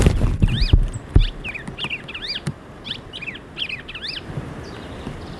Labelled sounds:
Red-crested Cardinal (Paroaria coronata)
- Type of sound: song
- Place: Victoria, Entre Ríos, Argentina
- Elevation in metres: 10
- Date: 2018-10-15 11:30